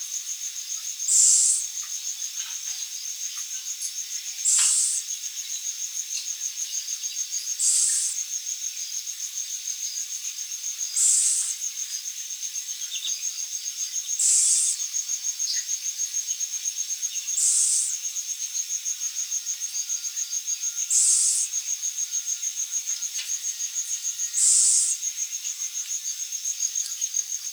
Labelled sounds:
Sunda Scops Owl (Otus lempiji)
- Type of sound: begging call